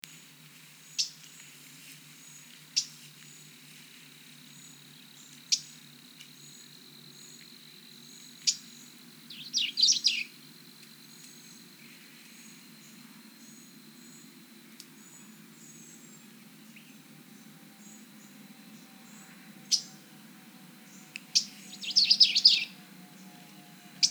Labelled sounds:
Mourning Warbler (Geothlypis philadelphia)
- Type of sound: call, song
- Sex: male
- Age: juvenile
- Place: Elsen's Hill, DuPage County, Illinois, United States
- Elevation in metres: 240
- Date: 2017-09-10 06:28
- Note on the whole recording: Presumed to be the same individual as XC385689